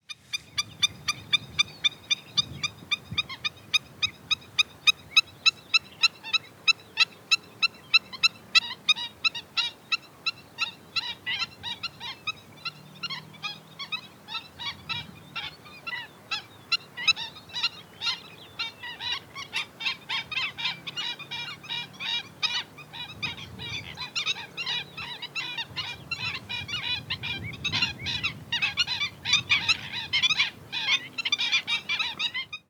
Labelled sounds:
Black-winged Stilt (Himantopus himantopus)
- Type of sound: alarm call, flight call
- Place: Salinas da Ribeira do Almargem, Tavira, Faro, Portugal
- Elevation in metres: 0
- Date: 2022-05-14 19:32